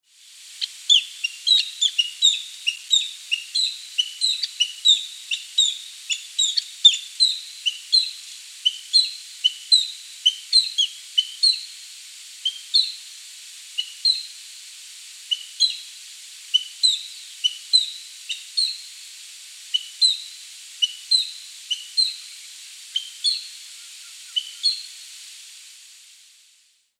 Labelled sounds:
Chilean Flicker (Colaptes pitius)
- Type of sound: song
- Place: Villa Pehuenia-Moquehue, Alumine, Neuquen, Argentina
- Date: 2005-01-21